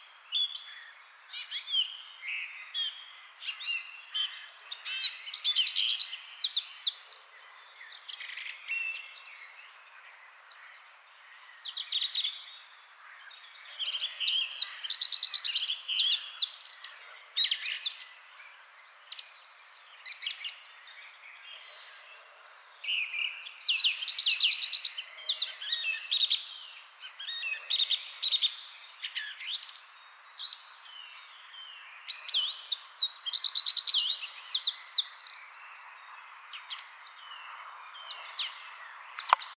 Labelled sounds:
Eurasian Wren (Troglodytes troglodytes)
- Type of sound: song